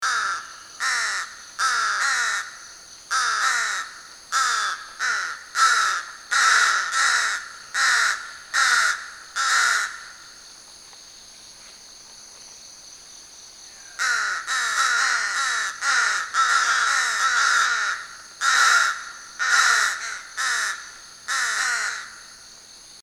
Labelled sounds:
Slender-billed Crow (Corvus enca)
- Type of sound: call
- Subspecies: compilator
- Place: Pahang; Deerland, Malaysia
- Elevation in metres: 35
- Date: 2009-11-14 07:15